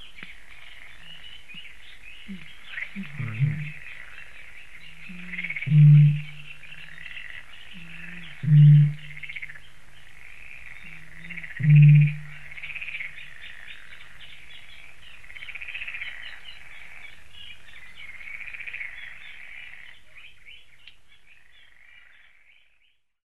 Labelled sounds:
Eurasian Bittern (Botaurus stellaris)
- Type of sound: song